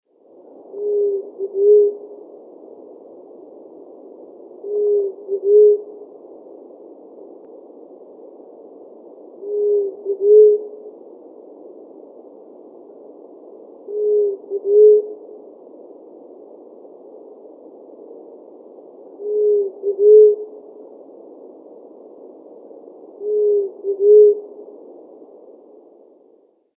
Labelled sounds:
Yungas Dove (Leptotila megalura)
- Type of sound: song
- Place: Acambuco, Tartagal, Salta, Argentina
- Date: 2005-05-10